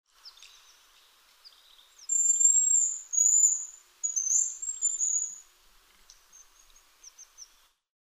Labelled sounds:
Hazel Grouse (Tetrastes bonasia)
- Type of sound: song
- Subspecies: bonasia
- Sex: male
- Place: Gmina Sztabin (near Wilkownia), augustowski, podlaskie, Poland
- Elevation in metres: 130
- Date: 2018-03-25 17:00